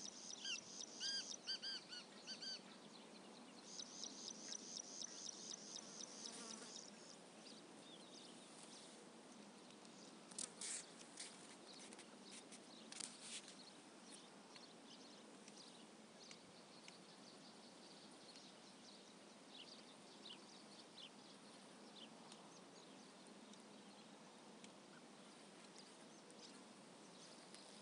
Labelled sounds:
Black Francolin (Francolinus francolinus)
- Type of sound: song